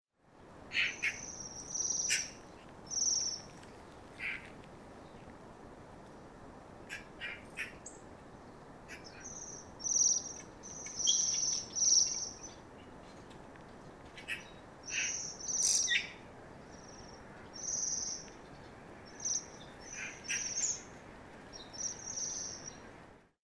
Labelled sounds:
Bohemian Waxwing (Bombycilla garrulus)
- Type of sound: call
- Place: Sweden Uppsala, Sweden
- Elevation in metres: 0
- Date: 2010-11-06 10:00